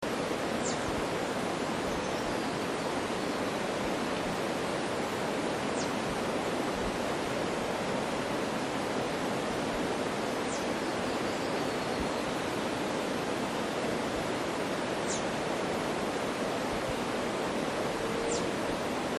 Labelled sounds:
Green-capped Tanager (Stilpnia meyerdeschauenseei)
- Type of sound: call
- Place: Sandia, Puno, Peru
- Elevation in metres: 2100
- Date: 2006-05-16 8:00